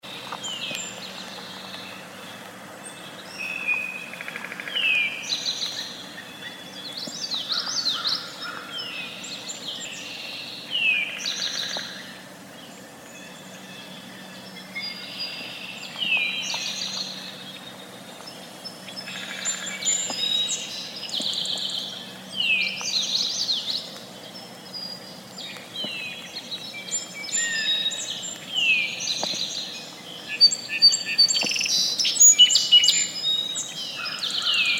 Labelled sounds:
Eastern Towhee (Pipilo erythrophthalmus)
- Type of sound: song
- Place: Dryden (near Ithaca), Tompkins County, New York, United States
- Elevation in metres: 420
- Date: 2018-06-24 06:30